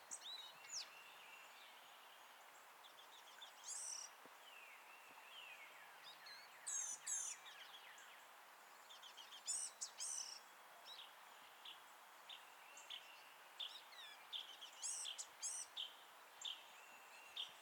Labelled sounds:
Blue-grey Gnatcatcher (Polioptila caerulea)